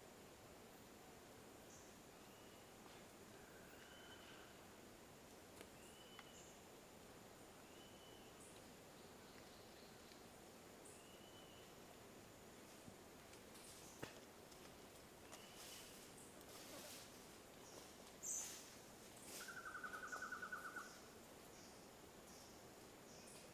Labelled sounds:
Lance-tailed Manakin (Chiroxiphia lanceolata)